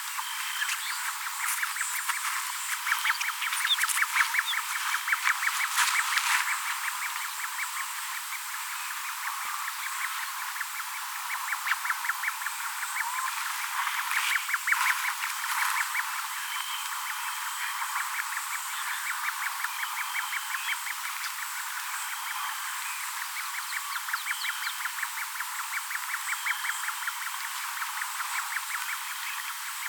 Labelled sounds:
Slender-tailed Nightjar (Caprimulgus clarus)
- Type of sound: song
- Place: Ngorongoro, Arusha Region, Tanzania
- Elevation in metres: 1500
- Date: 2018-06-10 19:00